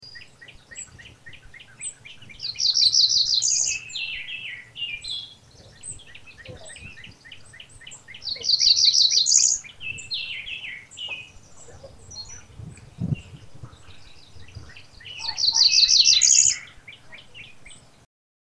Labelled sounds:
Cerulean Warbler (Setophaga cerulea)
- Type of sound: song
- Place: Wyalusing State Park- Wisconsin Ridge Campground, United States
- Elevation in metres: 340
- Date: 2017-05-06 07:25
- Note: No filters used, although I did trim the recording; the bird was vocalizing for at least two minutes. There's another individual that sings at 0:13. Saw a band across its chest and noted its slate blue color